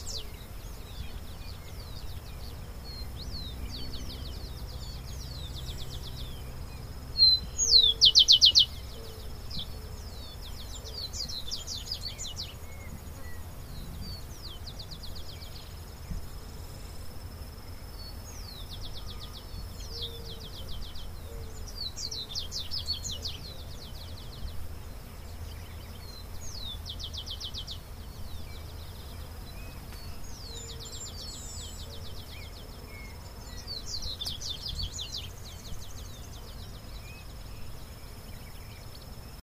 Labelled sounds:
Rufous-collared Sparrow (Zonotrichia capensis)
- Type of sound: song